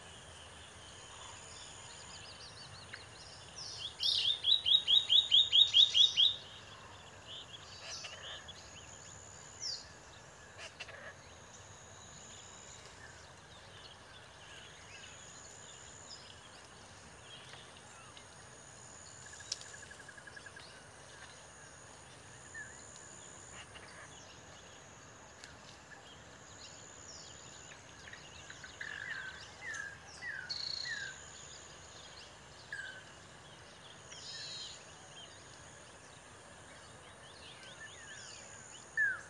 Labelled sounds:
Scrub Greenlet (Hylophilus flavipes)